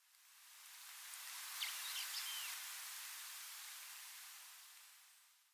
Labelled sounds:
Wallcreeper (Tichodroma muraria)
- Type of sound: song
- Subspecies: muraria
- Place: Fort l'Ecluse, Léaz, Ain, France
- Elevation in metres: 650
- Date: 2013-12-20 13:30
- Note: Singing softly for a short period, on regular wintering site. Poor recording, edited to remove some of background noise, but species is not well represented here